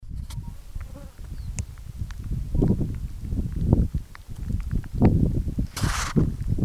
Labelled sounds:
Northern Raven (Corvus corax)
- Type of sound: call
- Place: Russian Federation Bystrinsky District, Kamchatka Krai, Russian Federation
- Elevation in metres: 1200
- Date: 2012-07-13